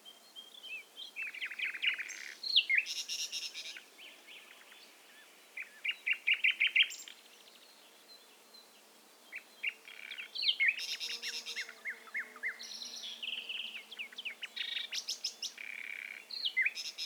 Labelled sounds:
Common Nightingale (Luscinia megarhynchos)
- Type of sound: song